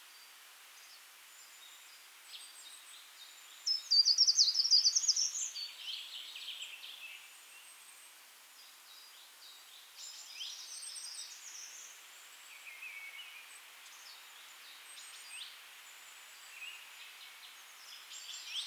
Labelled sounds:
Short-toed Treecreeper (Certhia brachydactyla)
- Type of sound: song